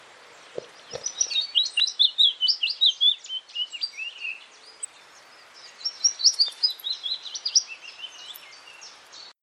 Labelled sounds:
Willow Warbler (Phylloscopus trochilus)
- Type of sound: song
- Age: adult
- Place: Arrondissement de Guingamp (near Pléhédel), Côtes-d'Armor, Brittany, France
- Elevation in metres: 100
- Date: 2021-04-03 10:00